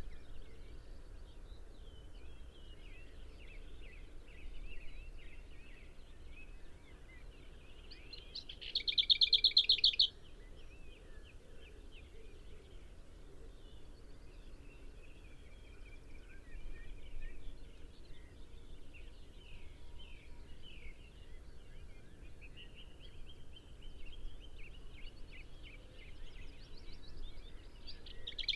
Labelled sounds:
Lesser Whitethroat (Curruca curruca)
- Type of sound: song